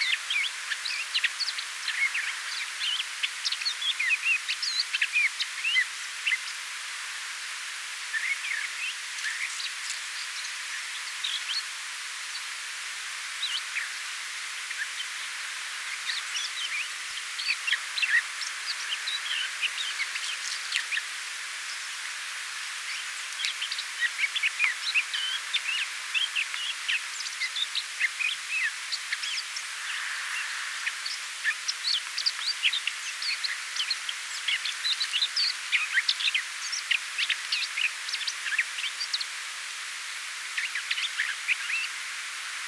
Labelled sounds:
Garden Warbler (Sylvia borin)
- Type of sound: subsong